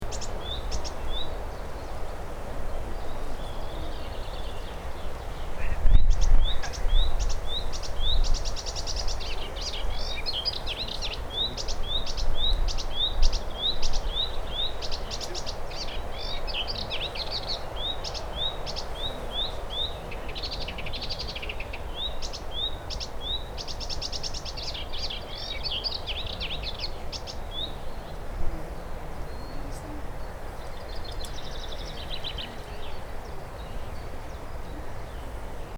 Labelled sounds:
Melodious Warbler (Hippolais polyglotta)
- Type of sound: song
- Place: Bassetlaw District (near Retford), Nottinghamshire, England, United Kingdom
- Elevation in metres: 20
- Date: 2013-06-22 10:00